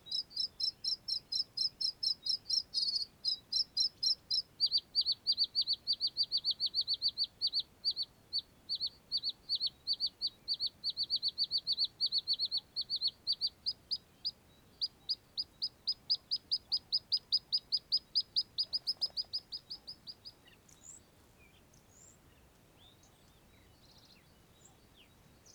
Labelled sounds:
Bluethroat (Luscinia svecica)
- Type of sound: song